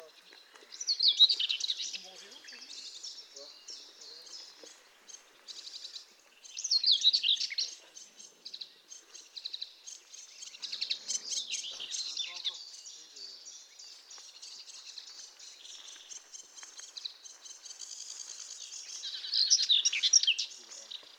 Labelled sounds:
Common Whitethroat (Curruca communis)
- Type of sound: song
- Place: Observatoire de la Réserve Naturelle de l'Estuaire de la Seine (near Gonfreville-l'Orcher), Seine-Maritime, Normandie, France
- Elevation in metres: 10
- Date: 2022-04-26 09:57